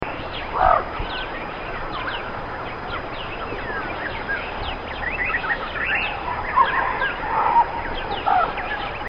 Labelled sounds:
White-necked Raven (Corvus albicollis)
- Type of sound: call
- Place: Kaapsehoop, South Africa
- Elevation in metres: 1600
- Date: 2009-12-31 17:09